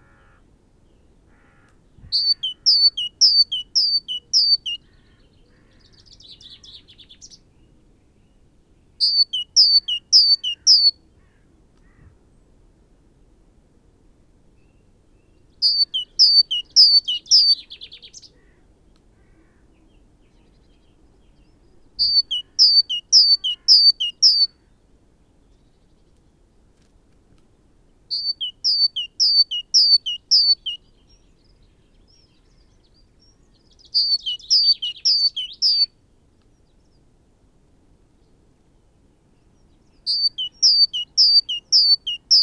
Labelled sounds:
Great Tit (Parus major)
- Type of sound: song